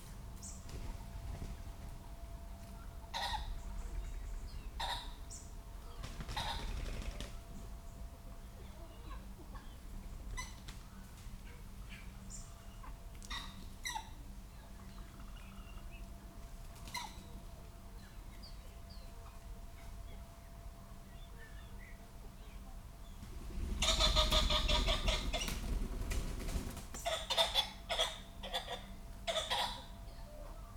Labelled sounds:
Common Pheasant (Phasianus colchicus)